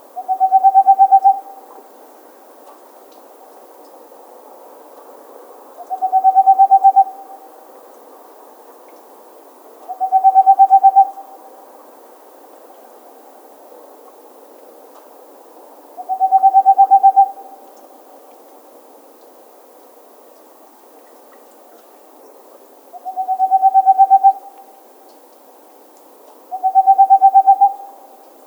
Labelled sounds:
Boreal Owl (Aegolius funereus)
- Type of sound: song